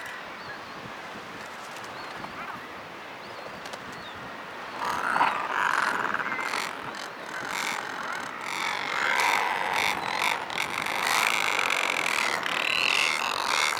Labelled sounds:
Razorbill (Alca torda)